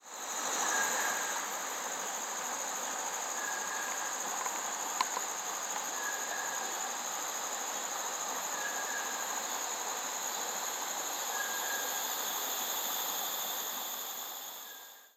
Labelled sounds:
Moustached Hawk-Cuckoo (Hierococcyx vagans)
- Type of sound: call
- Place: Seribu Riam, Murung Raya, Central Kalimantan, Indonesia
- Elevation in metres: 850
- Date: 2014-02-02 08:00